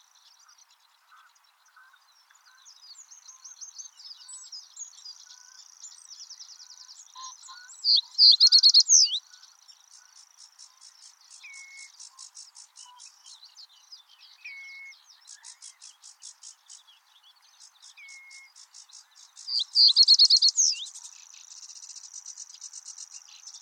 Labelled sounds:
Common Reed Bunting (Emberiza schoeniclus)
- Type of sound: song